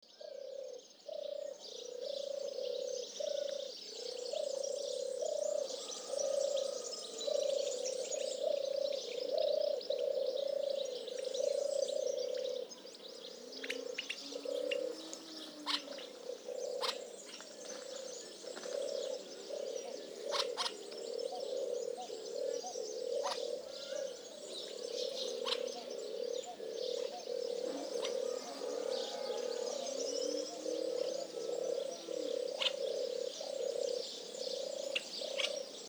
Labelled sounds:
European Turtle Dove (Streptopelia turtur)
- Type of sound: song
- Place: Oued Massa, Morocco
- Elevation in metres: 20
- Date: 1993-05-05 09:30